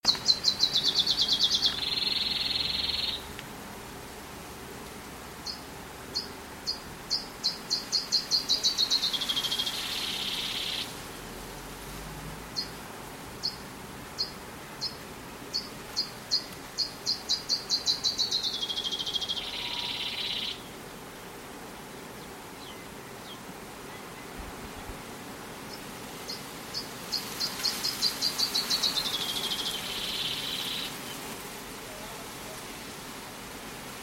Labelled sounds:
Knysna Warbler (Bradypterus sylvaticus)
- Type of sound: song
- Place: Port Alfred, Western District, Eastern Cape, South Africa
- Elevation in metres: 0
- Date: 2015-07-12 03:00
- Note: Bird seen and heard calling from thick sea bush beside a river in suburbia